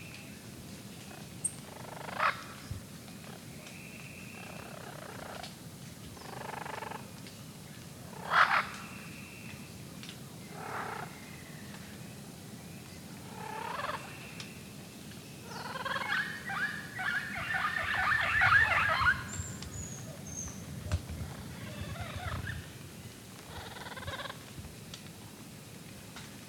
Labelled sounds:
Red-tailed Amazon (Amazona brasiliensis)
- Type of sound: call